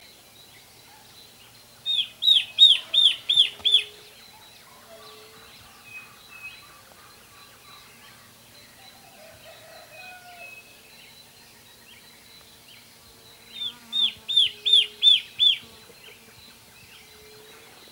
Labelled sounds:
Slender Antbird (Rhopornis ardesiacus)